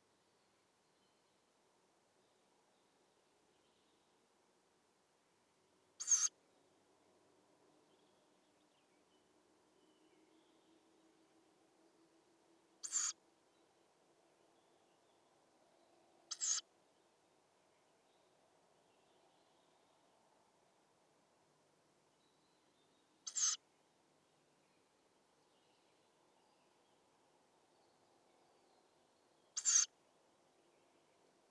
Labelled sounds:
Tawny Owl (Strix aluco)
- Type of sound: begging call